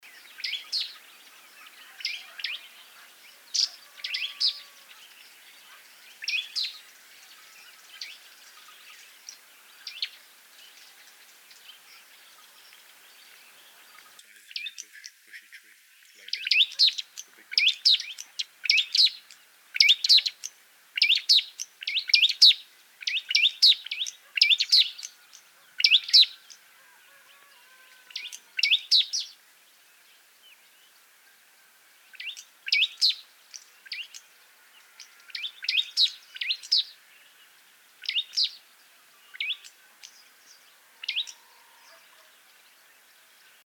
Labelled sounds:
Singing Cisticola (Cisticola cantans)
- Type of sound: song
- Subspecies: pictipennis
- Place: Kijabe, Kenya
- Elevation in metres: 2000
- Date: 2018-11-29 08:30